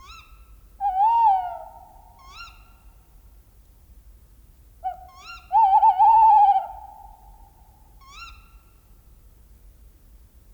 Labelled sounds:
Tawny Owl (Strix aluco)